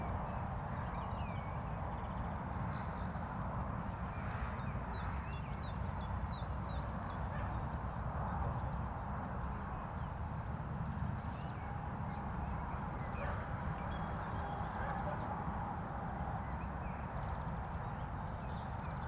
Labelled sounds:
Eurasian Penduline Tit (Remiz pendulinus)
- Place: Mykolaiv, Mykolaivs'kyi district, Lviv Oblast, Ukraine
- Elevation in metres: 280
- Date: 2023-04-10 10:00